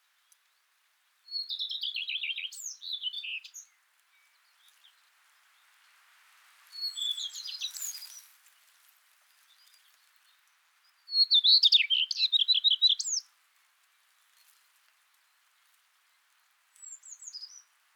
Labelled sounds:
Common Redstart (Phoenicurus phoenicurus)
- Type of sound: song